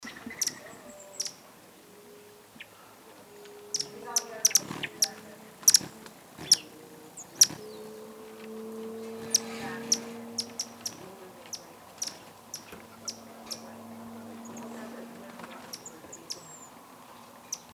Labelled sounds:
Rivoli's Hummingbird (Eugenes fulgens)
- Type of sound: flight call
- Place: Madera Canyon, Santa Cruz Co., Arizona, United States
- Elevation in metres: 1500
- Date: 2018-01-15 16:56